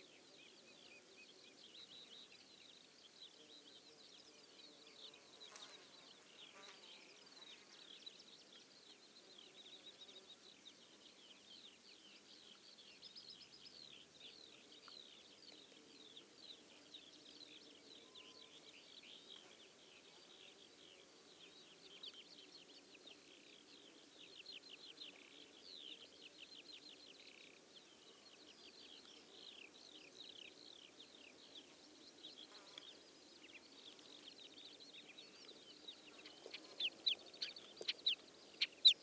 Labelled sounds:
Isabelline Wheatear (Oenanthe isabellina)